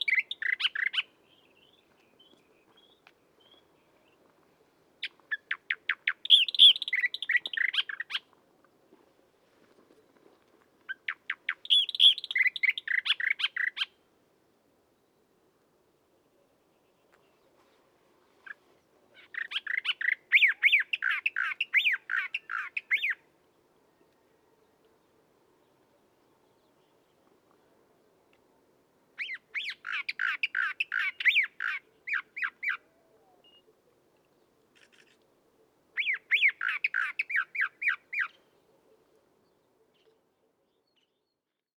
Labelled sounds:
Eastern Orphean Warbler (Curruca crassirostris)
- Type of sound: song